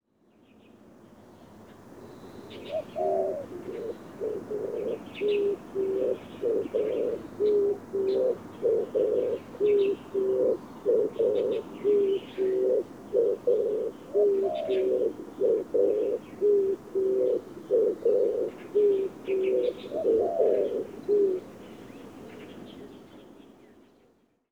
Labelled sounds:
Oriental Turtle Dove (Streptopelia orientalis)
- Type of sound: song
- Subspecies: orientalis
- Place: Sheshan National Forest Park, Shanghai, China
- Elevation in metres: 30
- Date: 2024-02-09 09:12